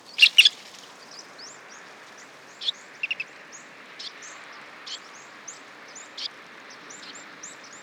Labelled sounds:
Purple Sandpiper (Calidris maritima)
- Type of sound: flight call
- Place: Île-de-Sein, Finistère, Bretagne, France
- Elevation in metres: 0
- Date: 2020-09-06 08:00